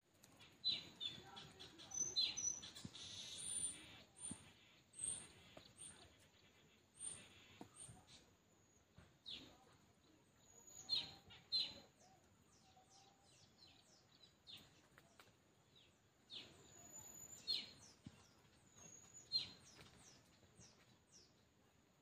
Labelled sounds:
Taveta Weaver (Ploceus castaneiceps)
- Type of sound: song
- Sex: male
- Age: adult
- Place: Lake duluti, Meru, Arusha Region, Tanzania
- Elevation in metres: 1300
- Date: 2023-07-14 11:59
- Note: in reeds